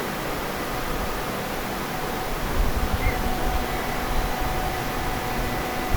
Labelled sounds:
Little Bittern (Ixobrychus minutus)
- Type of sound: nocturnal flight call
- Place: Valencia city, Comunidad Valenciana, Spain
- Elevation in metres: 10
- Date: 2020-05-13 22:54